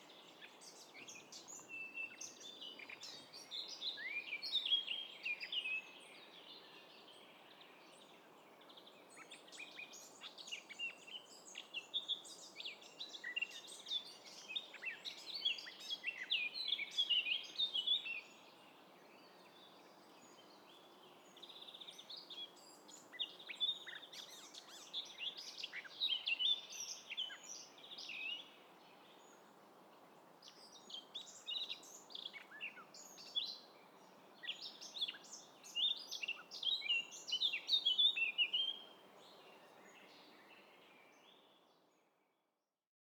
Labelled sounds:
Eurasian Blackcap (Sylvia atricapilla)
- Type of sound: song